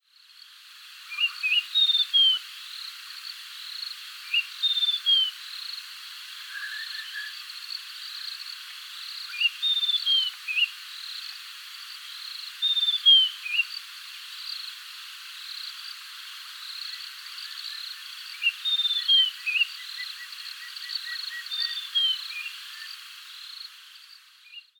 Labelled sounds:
White-browed Scrub Robin (Cercotrichas leucophrys)
- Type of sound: song
- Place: City of Matlosana, Southern DC, North West, South Africa
- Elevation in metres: 1400
- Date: 2020-01-11 04:30